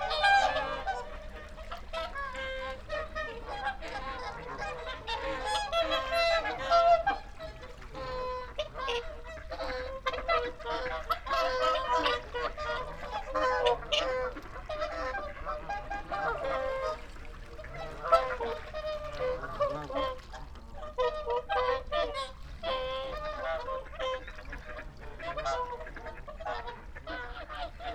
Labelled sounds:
Whooper Swan (Cygnus cygnus)